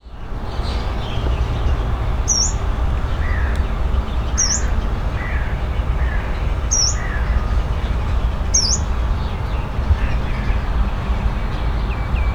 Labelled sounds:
Yellow-browed Warbler (Phylloscopus inornatus)
- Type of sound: call
- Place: Tel Aviv, Zoological Garden, Israel
- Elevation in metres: 40
- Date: 2018-12-03 12:30
- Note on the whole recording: bird was foraging in a tree and calling; long breaks between short calling periods